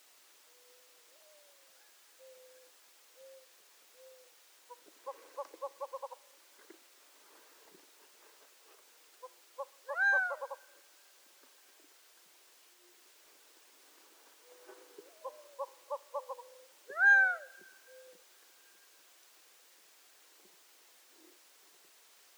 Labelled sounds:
Gambel's Quail (Callipepla gambelii)
- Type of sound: call